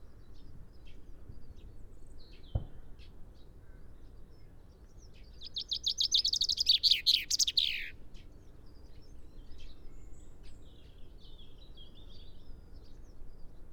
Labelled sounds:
Common Chaffinch (Fringilla coelebs)
- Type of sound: song